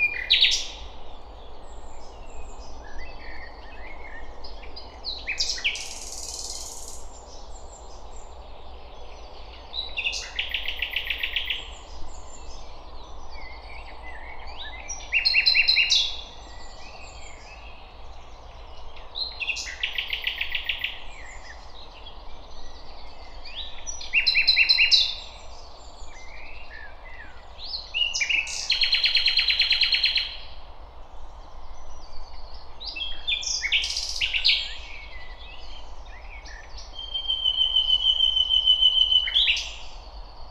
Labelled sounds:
Common Nightingale (Luscinia megarhynchos)
- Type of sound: song